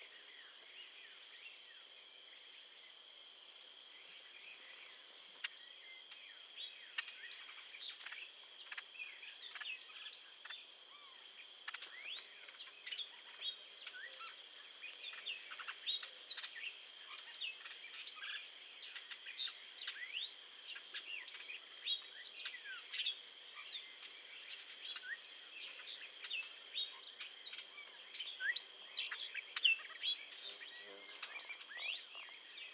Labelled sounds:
Hooded Oriole (Icterus cucullatus)